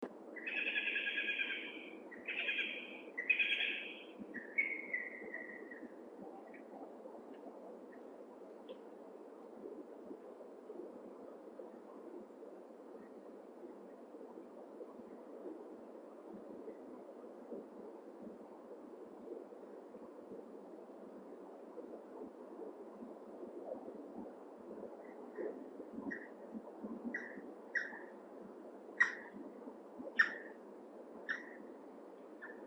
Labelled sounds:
Grey-headed Woodpecker (Picus canus)
- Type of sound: call
- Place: Augsburg, Siebenbrunn-Süd north, Germany
- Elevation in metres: 500
- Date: 2017-09-29 09:00